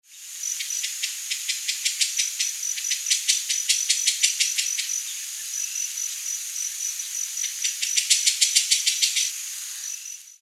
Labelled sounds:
Red-crowned Ant Tanager (Habia rubica)
- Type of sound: song
- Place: Reserva Yacutinga, Misiones, Argentina
- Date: 2003-03-20